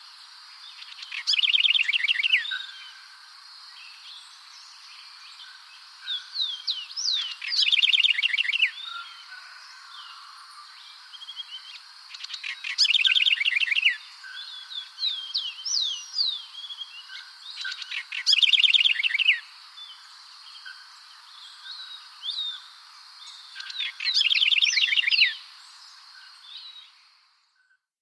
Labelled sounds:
House Wren (Troglodytes aedon)
- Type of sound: song
- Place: Fazenda Angelim, Ubatuba, SP, Brazil
- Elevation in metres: 30
- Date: 2015-10-06 08:30